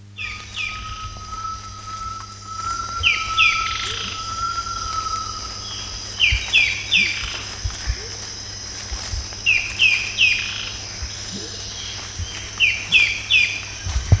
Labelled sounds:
Eastern Woodhaunter (Automolus subulatus)
- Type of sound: song
- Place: Peru Cocha Cashu Biological Station, Manu National Park, Peru
- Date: 2001-09-01